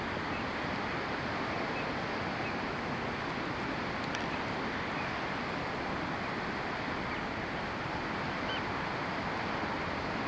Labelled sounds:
Ruddy Turnstone (Arenaria interpres)
- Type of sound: flight call, nocturnal flight call
- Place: Ouessant, Finistère, Bretagne, France
- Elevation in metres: 20
- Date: 2020-08-23 01:00